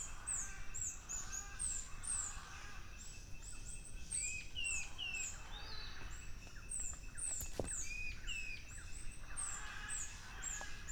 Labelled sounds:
Reddish Hermit (Phaethornis ruber)
- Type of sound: song